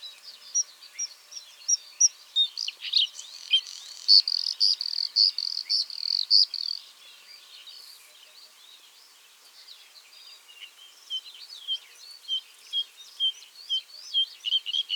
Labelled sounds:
Bluethroat (Luscinia svecica)